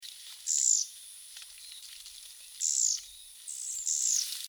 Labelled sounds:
Grey-crowned Prinia (Prinia cinereocapilla)
- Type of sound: call
- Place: Kaladhungi, Nainital, Uttarakhand, India
- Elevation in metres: 420
- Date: 2016-04-06 12:00